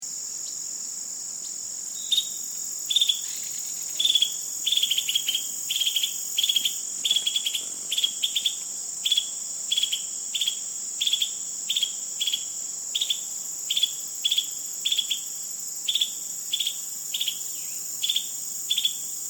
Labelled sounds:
Carolina Wren (Thryothorus ludovicianus)
- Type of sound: alarm call
- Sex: male
- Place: Tama (near Burlington), Des Moines, Iowa, United States
- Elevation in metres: 220
- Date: 2013-09-09
- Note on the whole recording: This bird was singing but as I approached it stopped and hopped to a higher perch and began calling in an agitated fashion for a few minutes. It settled down once I was still for awhile and it seemed to realize I wasn't an immediate threat. The bird was maybe 20 ft above me